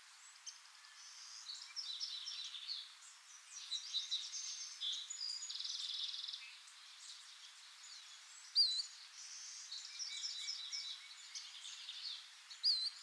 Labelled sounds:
Pacific-slope Flycatcher (Empidonax difficilis)
- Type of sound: song